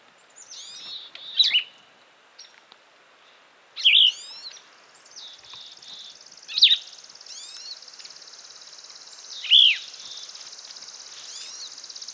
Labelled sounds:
Plumbeous Vireo (Vireo plumbeus)
- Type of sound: song